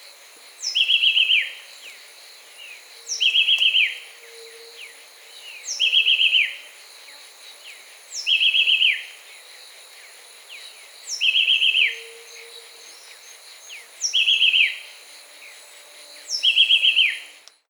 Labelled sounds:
White-breasted Wood Wren (Henicorhina leucosticta)
- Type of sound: song
- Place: Mana Dulce, Cundinamarca, Colombia
- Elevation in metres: 380
- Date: 2020-03-24 18:00